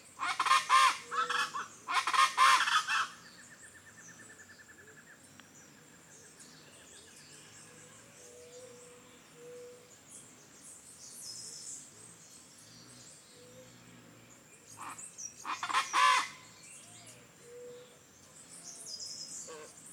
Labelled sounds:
Rufous-vented Chachalaca (Ortalis ruficauda)
- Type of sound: call